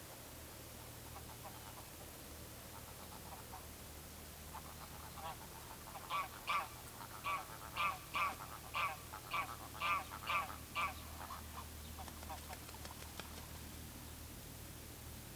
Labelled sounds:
Greylag Goose (Anser anser)
- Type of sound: call
- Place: Suedsee, Laupheim, Biberach, Tübingen, Baden-Württemberg, Germany
- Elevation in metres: 500
- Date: 2023-09-12 11:00